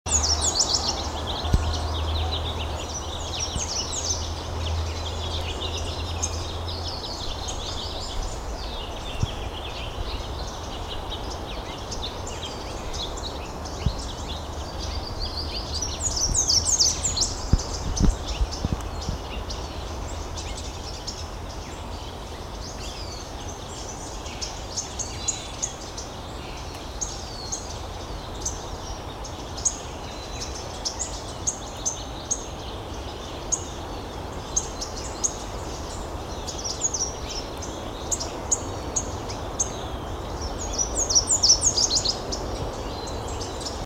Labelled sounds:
Nashville Warbler (Leiothlypis ruficapilla)
- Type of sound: call, song
- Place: Parque Los Colomos, Guadalajara, Jalisco, Mexico
- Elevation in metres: 1600
- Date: 2015-10-07 13:30